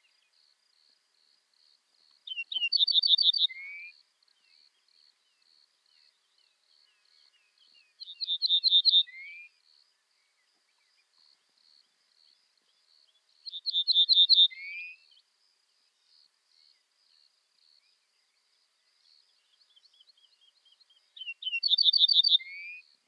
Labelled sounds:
Ortolan Bunting (Emberiza hortulana)
- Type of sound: song